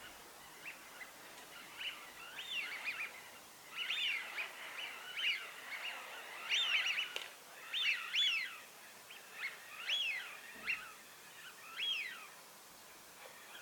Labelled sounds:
Eurasian Wigeon (Mareca penelope)
- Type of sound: nocturnal flight call
- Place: Arrondissement de Chinon (near Savigné-sur-Lathan), Indre-et-Loire, Centre-Val de Loire, France
- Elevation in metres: 90
- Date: 2023-03-17 22:36